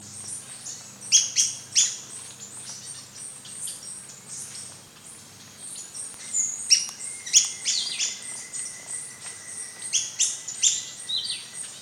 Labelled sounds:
Montane Foliage-gleaner (Anabacerthia striaticollis)
- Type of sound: call
- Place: Palmichal area, Carabobo, Venezuela
- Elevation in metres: 600
- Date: 2000-08-13 10:00
- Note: ID certainty 100%. (Archiv. tape 116 side A track 49 seq. B)